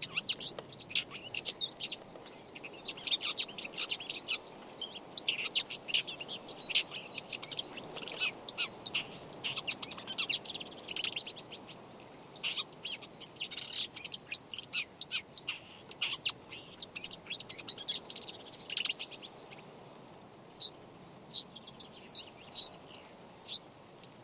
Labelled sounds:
Red-backed Shrike (Lanius collurio)